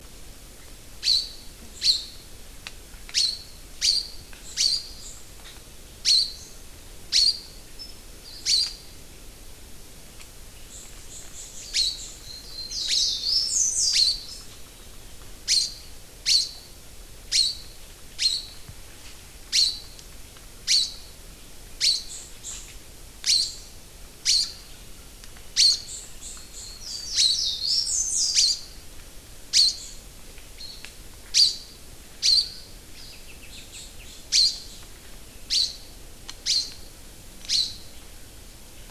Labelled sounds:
Restinga Tyrannulet (Phylloscartes kronei)
- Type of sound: call
- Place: Itapoá - Volta Velha, Santa Catarina, Brazil
- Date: 2004-08-09 09:00
- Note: ID certainty 100%. (Archiv. tape 333 side B track 12 seq. B)